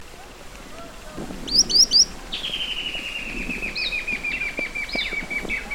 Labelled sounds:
Solitary Sandpiper (Tringa solitaria)
- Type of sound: flight call
- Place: Orinoco river islands, Amazonas, Venezuela
- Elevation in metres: 100
- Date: 1997-03-28 09:00
- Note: ID certainty 100%. (Archiv. tape 58 side B track 36 seq. A)